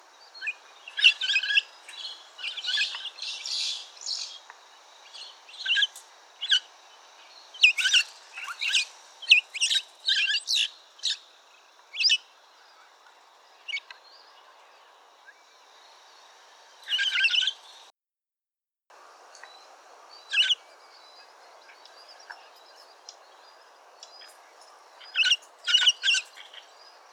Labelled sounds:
Red-billed Starling (Spodiopsar sericeus)
- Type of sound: call, flight call
- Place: Mai Po NR, New Territories, Hong Kong, China
- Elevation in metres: 10
- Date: 2020-02-20 00:00